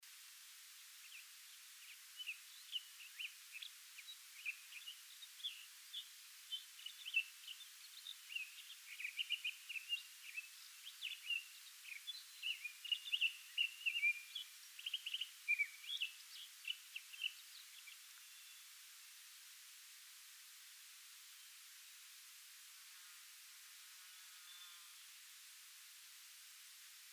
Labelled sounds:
Townsend's Solitaire (Myadestes townsendi)
- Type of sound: song
- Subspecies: townsendi
- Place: Glacier Trail, Great Basin N.P., Nevada, United States
- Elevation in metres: 3100
- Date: 2018-06-08 08:21